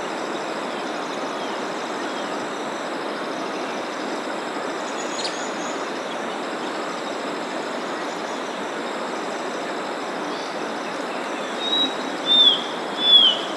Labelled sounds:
Black-winged Cuckooshrike (Lalage melaschistos)
- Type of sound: song